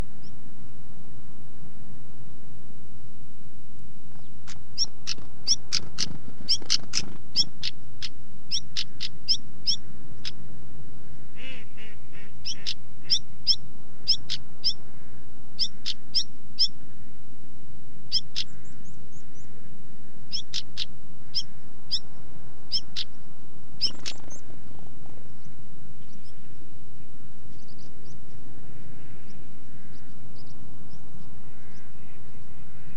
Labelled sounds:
European Stonechat (Saxicola rubicola)
- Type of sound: call
- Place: Carne, Wexford, County Wexford, Ireland
- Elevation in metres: 0
- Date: 2022-09-08 07:30